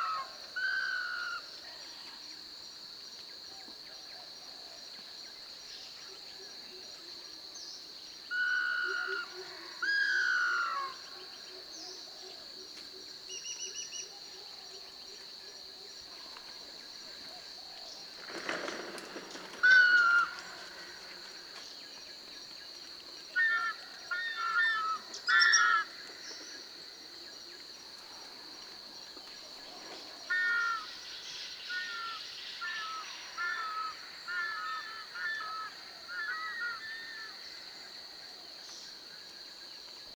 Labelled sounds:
White-shouldered Ibis (Pseudibis davisoni)
- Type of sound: call